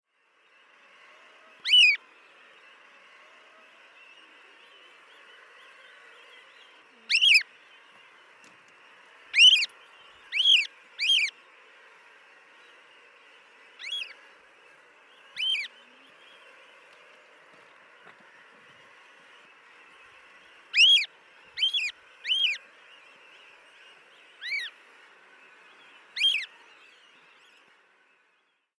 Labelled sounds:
Common Murre (Uria aalge)
- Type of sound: call
- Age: juvenile
- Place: Stora Karlsö, Gotland, Sweden
- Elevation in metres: 30
- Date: 2018-07-05 22:43
- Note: Call from ringed juvenil